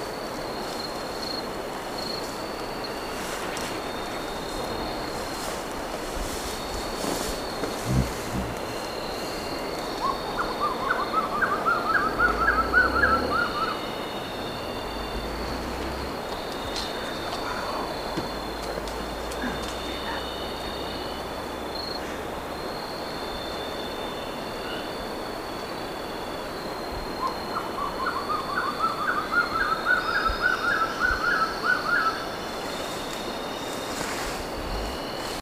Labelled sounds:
Lyre-tailed Nightjar (Uropsalis lyra)